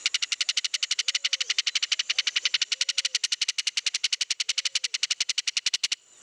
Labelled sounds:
Ringed Kingfisher (Megaceryle torquata)
- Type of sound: flight call
- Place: Matiti, French Guiana
- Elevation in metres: 30
- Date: 2023-02-18 09:15